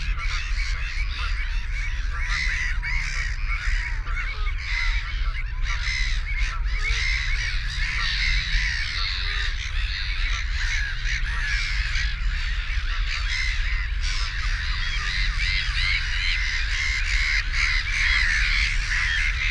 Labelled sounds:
Black-headed Gull (Chroicocephalus ridibundus)
- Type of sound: call